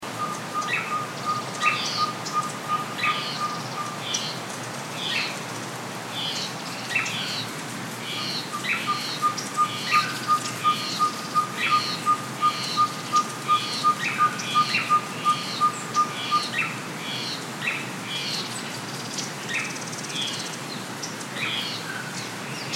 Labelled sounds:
Ferruginous Pygmy Owl (Glaucidium brasilianum)
- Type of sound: song
- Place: Reserva Ecológica de Guapi Açu (REGUA), RJ, Brazil
- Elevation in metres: 30
- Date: 2014-09-14 07:39
- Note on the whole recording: Signal fidelity improves into the recording. Noise below 100 Hz filtered, and signal amplified several dB